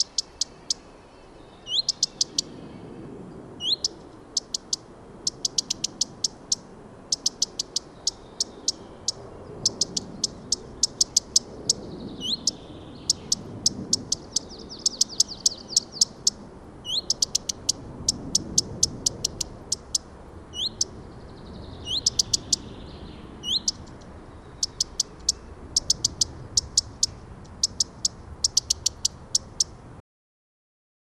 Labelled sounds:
Common Redstart (Phoenicurus phoenicurus)
- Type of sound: alarm call